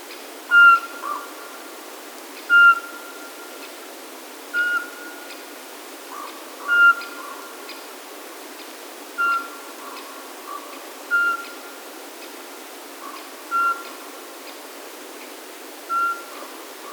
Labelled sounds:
Eurasian Pygmy Owl (Glaucidium passerinum)
- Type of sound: song